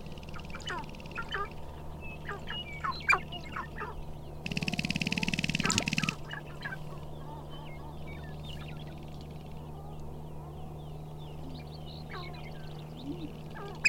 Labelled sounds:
Sharp-tailed Grouse (Tympanuchus phasianellus)